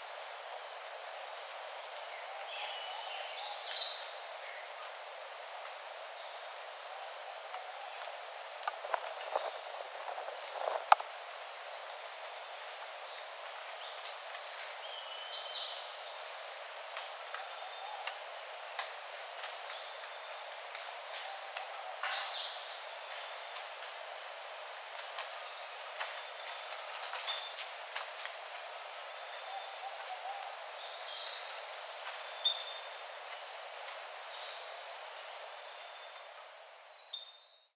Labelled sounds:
Eye-ringed Flatbill (Rhynchocyclus brevirostris)